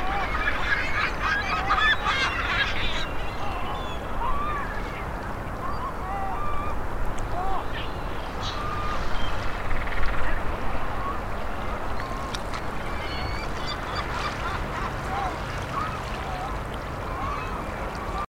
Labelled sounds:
California Gull (Larus californicus)
- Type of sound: call